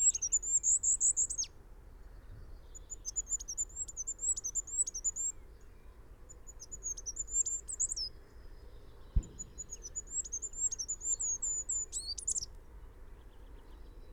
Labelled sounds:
Goldcrest (Regulus regulus)
- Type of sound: song